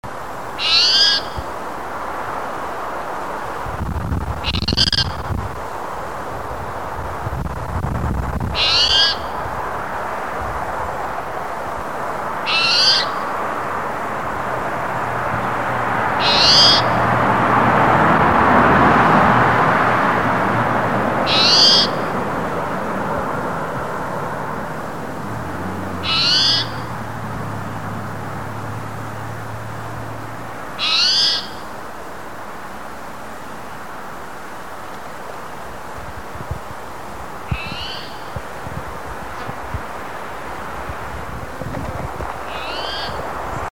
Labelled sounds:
Spotted Towhee (Pipilo maculatus)
- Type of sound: call
- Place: Cerro La Concha, near San Jose de Bavicora, Chihuahua, Mexico
- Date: 2006-07-15